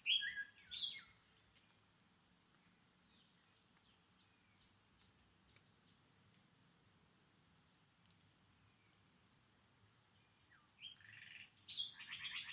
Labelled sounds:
Blue Mockingbird (Melanotis caerulescens)